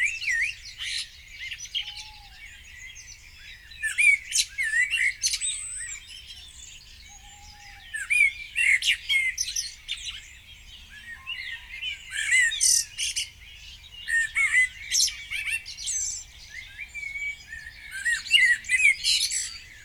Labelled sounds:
Common Blackbird (Turdus merula)
- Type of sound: song